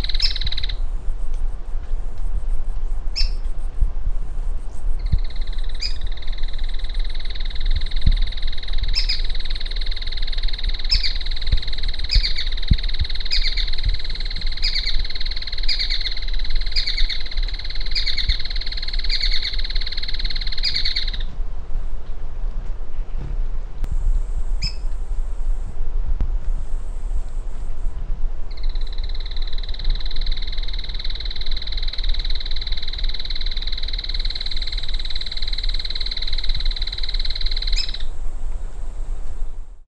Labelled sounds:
Trilling Tapaculo (Scytalopus parvirostris)